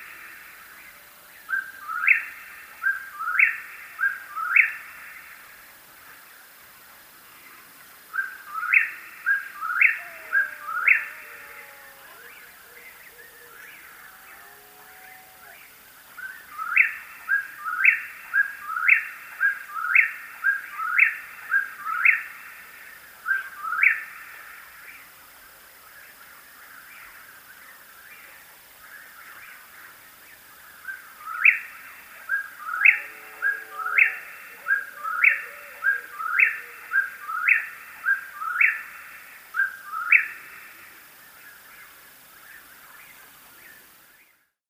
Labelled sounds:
Eastern Whip-poor-will (Antrostomus vociferus)